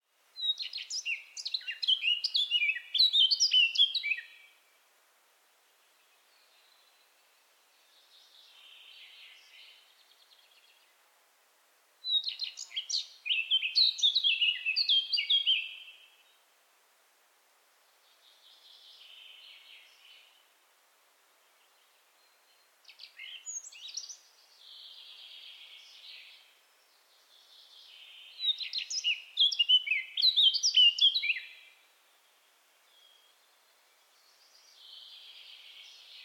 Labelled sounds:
Eurasian Blackcap (Sylvia atricapilla)
- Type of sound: song
- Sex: male
- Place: Noteć Forest, Greater Poland Voivodeship, Poland
- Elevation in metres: 70
- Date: 2022-06-15 13:15